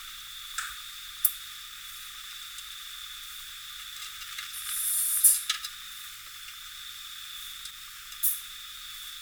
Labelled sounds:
Striated Bush-cricket (Pachytrachis striolatus)
- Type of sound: calling song
- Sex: male
- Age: adult
- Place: Südalpen nördl. Triest, Slovenia
- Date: 1982-08-11
- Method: studio recording
- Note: Filename: pzst8202.wav; tape no.: U26/81r; zweites Tier im Hintergrund ???